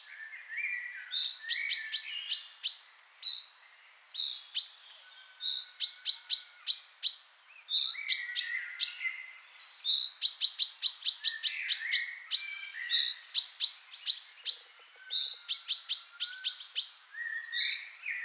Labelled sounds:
Common Chaffinch (Fringilla coelebs)
- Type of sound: alarm call